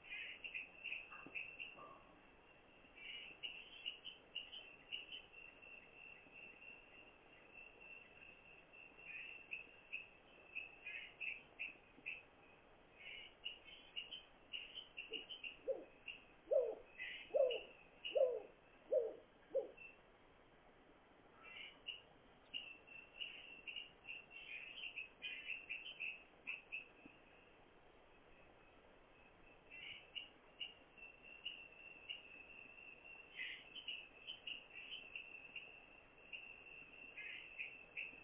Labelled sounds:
Mottled Owl (Strix virgata)
- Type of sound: song